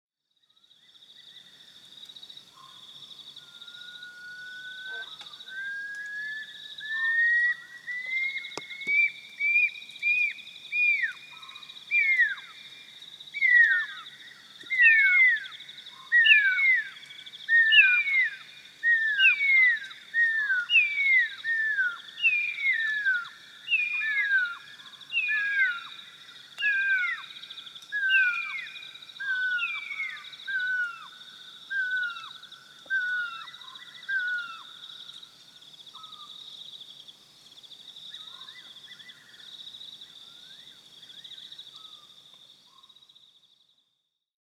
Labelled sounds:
Pearl-spotted Owlet (Glaucidium perlatum)
- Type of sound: song
- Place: Manyeleti Game Reserve, South Africa
- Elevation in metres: 360
- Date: 2023-08-30 20:00